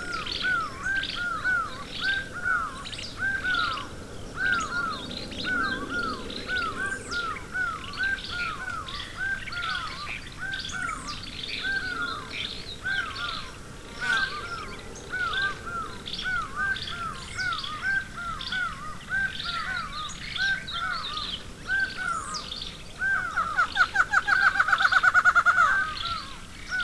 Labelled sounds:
Laughing Falcon (Herpetotheres cachinnans)